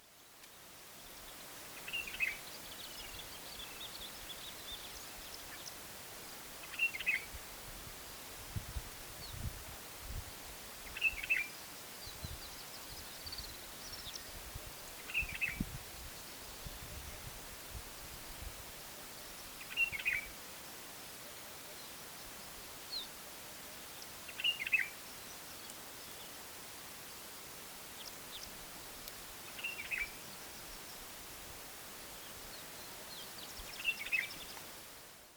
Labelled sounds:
Somali Bulbul (Pycnonotus somaliensis)
- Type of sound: song
- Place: Las Geel, Woqooyi Galbeed, Somaliland, Somalia
- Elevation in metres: 1000
- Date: 2014-04-05 10:30